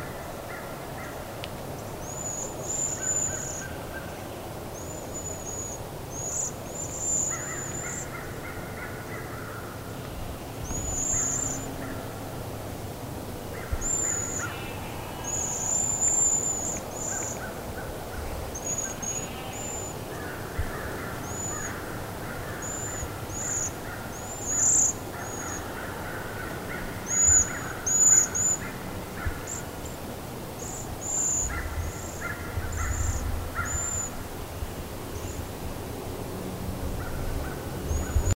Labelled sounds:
Cedar Waxwing (Bombycilla cedrorum)
- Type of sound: call